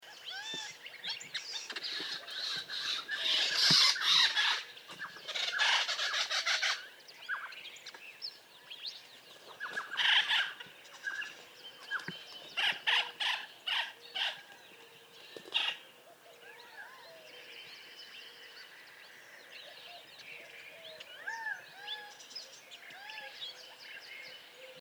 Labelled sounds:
Acorn Woodpecker (Melanerpes formicivorus)
- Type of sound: alarm call, call
- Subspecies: formicivorus
- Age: adult
- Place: Portal, Arizona, United States
- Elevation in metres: 1400
- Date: 2020-05-13 04:53
- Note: sudden outburst from Acorn Woodpecker and Elf Owl I interpret as some issue between owl and woodpecker over cavity use, but I did not see what actually happened (both species definitely there); a.k.a. M. f. aculeata